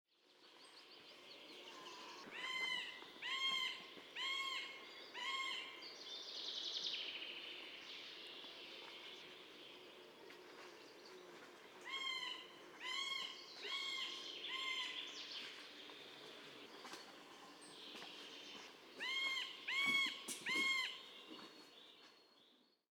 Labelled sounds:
Middle Spotted Woodpecker (Dendrocoptes medius)
- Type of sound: song
- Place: Bialowieza, Poland
- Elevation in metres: 170
- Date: 2016-05-09 09:28